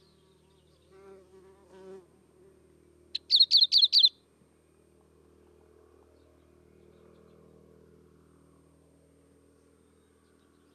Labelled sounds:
Sulphur-bellied Warbler (Phylloscopus griseolus)
- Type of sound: song